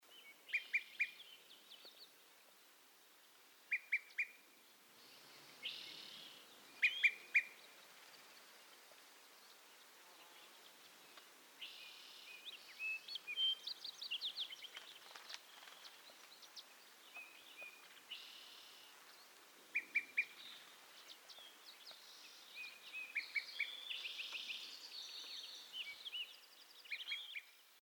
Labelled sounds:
Olive-sided Flycatcher (Contopus cooperi)
- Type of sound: call
- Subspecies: majorinus
- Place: Bluff Lake, San Bernardino Mountains, San Bernardino, California, United States
- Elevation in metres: 2300
- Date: 2001-05-22 18:55